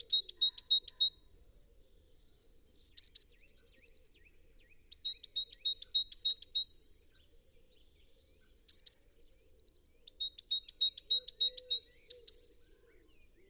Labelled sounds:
Eurasian Blue Tit (Cyanistes caeruleus)
- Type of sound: song